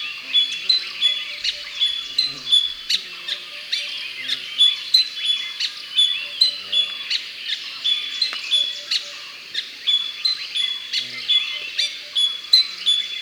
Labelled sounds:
Black Bulbul (Hypsipetes leucocephalus)